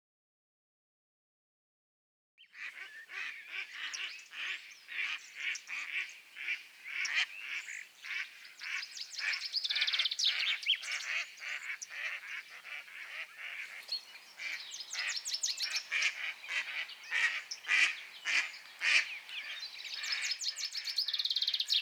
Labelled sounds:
Mallard (Anas platyrhynchos)
- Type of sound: flight call
- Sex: female, male
- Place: Egelsee, near Hofstetten, Landsberg am Lech, Oberbayern, Bayern, Germany
- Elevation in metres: 650
- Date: 2012-03-11 08:24